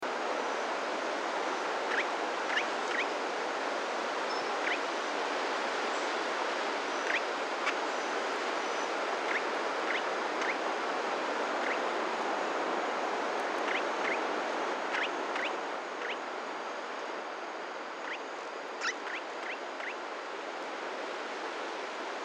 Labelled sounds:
Tooth-billed Tanager (Piranga lutea)
- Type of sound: call
- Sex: male
- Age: adult
- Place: Altos del Torreon, Altos de Cerro Azul, Eastern Panama, Panama
- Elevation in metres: 800
- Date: 2021-02-04 11:00
- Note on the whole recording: A lone male remarkably immobile for several minutes sitting next to a banana feeder